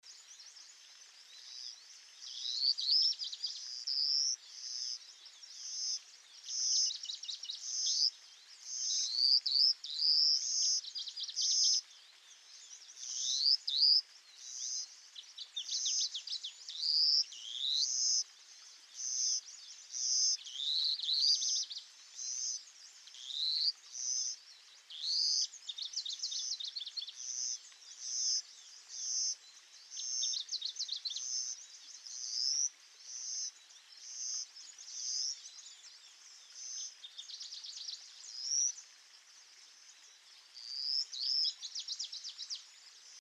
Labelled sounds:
Baikal Bush Warbler (Locustella davidi)
- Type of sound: song
- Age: adult
- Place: Hubei Province Shen Nongjia NR, China
- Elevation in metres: 1900
- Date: 2021-05-17 05:37